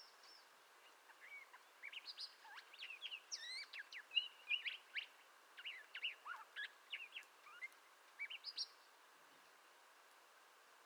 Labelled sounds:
Curve-billed Thrasher (Toxostoma curvirostre)